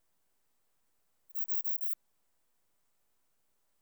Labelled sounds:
Spanish Saddle Bush-cricket (Ephippigerida areolaria)